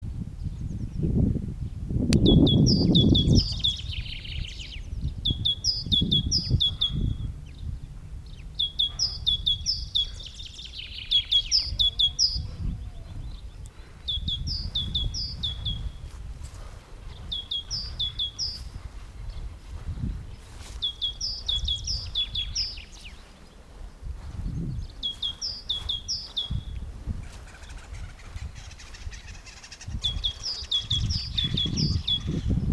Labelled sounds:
Great Tit (Parus major)
- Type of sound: song
- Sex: male
- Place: Cəngəmiran, Lerik, Ardabil Province, Azerbaijan
- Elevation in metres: 1100
- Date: 2019-04-07 07:00